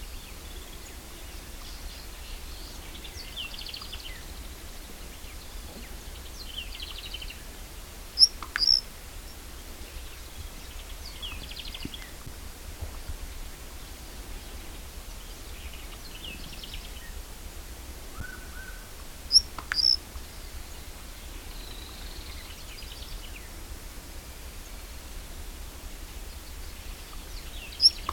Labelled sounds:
White-winged Black Tyrant (Knipolegus aterrimus)